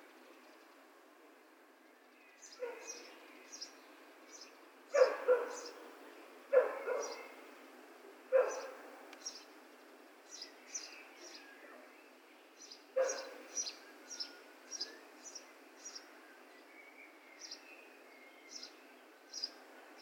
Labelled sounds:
House Sparrow (Passer domesticus)